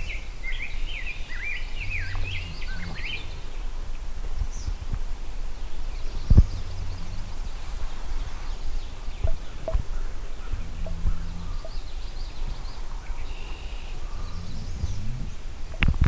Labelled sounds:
Rose-breasted Grosbeak (Pheucticus ludovicianus)
- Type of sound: song